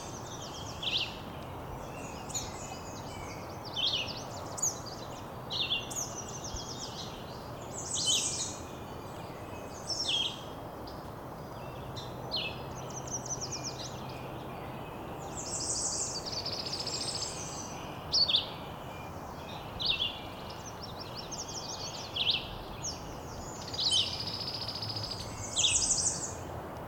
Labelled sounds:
Brown-headed Cowbird (Molothrus ater)